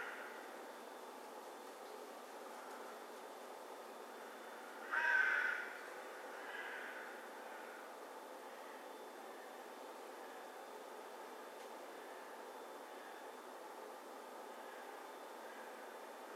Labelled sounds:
Hooded Crow (Corvus cornix)